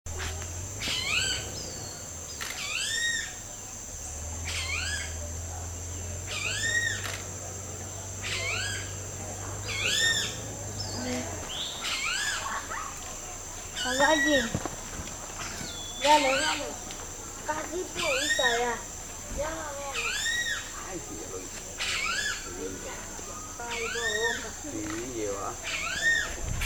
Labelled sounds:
Long-billed Woodcreeper (Nasica longirostris)
- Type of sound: song
- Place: El Diamante de las Aguas, San José del Guaviare, Guaviare, Colombia
- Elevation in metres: 220
- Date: 2013-08-01 09:00